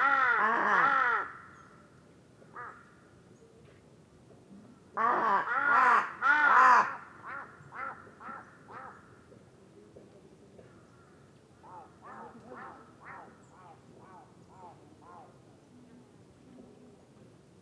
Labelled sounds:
Large-billed Crow (Corvus macrorhynchos)
- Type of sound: call